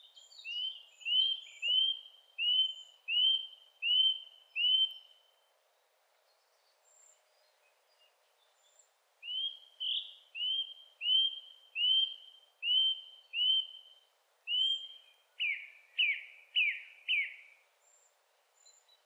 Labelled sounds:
Song Thrush (Turdus philomelos)
- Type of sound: song
- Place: Oder-Spree (near Spreenhagen), Brandenburg, Germany
- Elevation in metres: 40
- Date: 2022-07-03 06:53